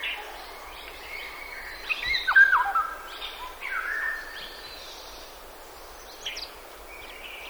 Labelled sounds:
Black-hooded Oriole (Oriolus xanthornus)
- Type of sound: song
- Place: Corbett NP, Uttaranchal, India
- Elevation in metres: 600
- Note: An oriole, but which one? Shared by Bob Planqué, on behalf of Jean